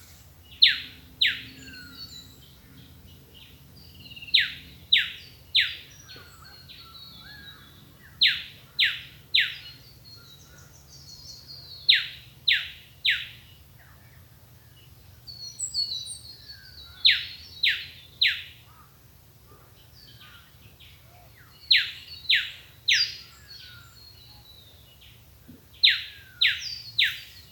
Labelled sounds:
Eastern Yellow Robin (Eopsaltria australis)
- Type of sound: song
- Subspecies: chrysorrhos
- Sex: male
- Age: adult
- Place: Enoggera Dam, Brisbane City, Queensland, Australia
- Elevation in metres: 70
- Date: 2020-06-25 15:48